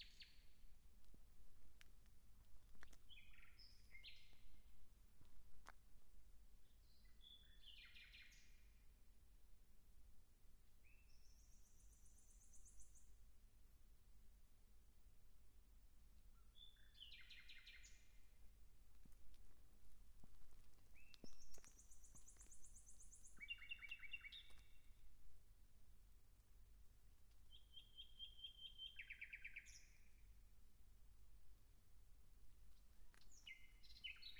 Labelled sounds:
Common Nightingale (Luscinia megarhynchos)
- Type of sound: song